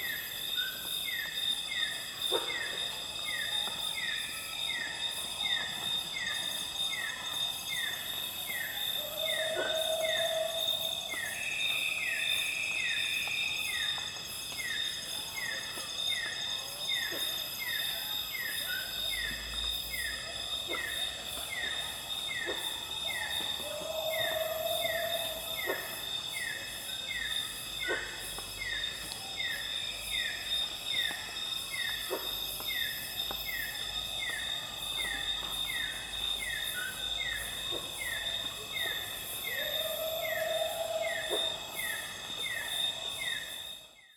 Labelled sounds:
Large Frogmouth (Batrachostomus auritus)
- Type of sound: song